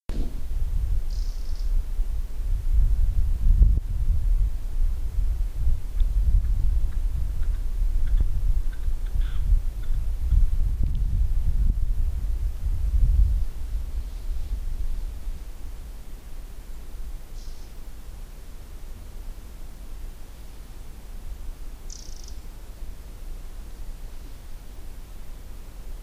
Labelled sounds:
Eurasian Wren (Troglodytes troglodytes)
- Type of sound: call
- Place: Parentis-en-Born, Landes forest, Aquitaine, France
- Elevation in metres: 40
- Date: 2015-09-09 10:30
- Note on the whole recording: We saw the Alectoris rufa that can be heard in the background, between 6 and 11 s. But we did not see the bird giving the alarm call. Young pines at forest edge along a track. Usual passerine species seen in this area, Phylloscopus collybita, Troglodytes troglodytes, Saxicola rubicola, Sylvia undata. But we did not recognize any of their alarm calls. Thank you for your help! Regards, Nicole